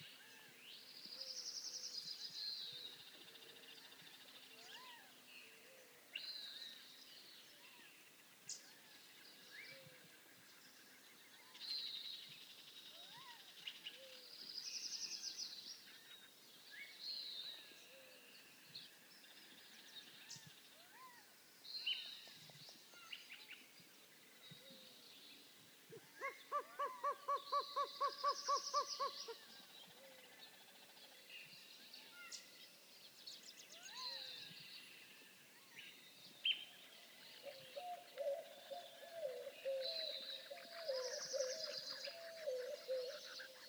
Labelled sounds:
Greater Roadrunner (Geococcyx californianus)
- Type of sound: song